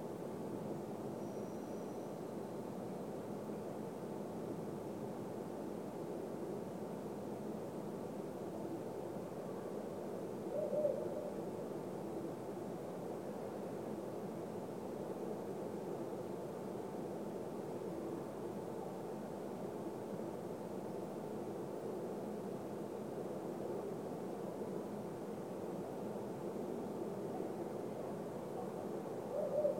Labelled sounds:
Himalayan Owl (Strix nivicolum)
- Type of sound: song